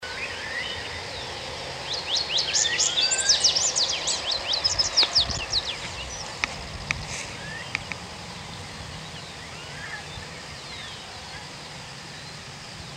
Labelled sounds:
Yellow-bellied Seedeater (Sporophila nigricollis)
- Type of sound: song
- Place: Villa de Leyva, Boyaca, Colombia
- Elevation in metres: 2150
- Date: 2000-05-17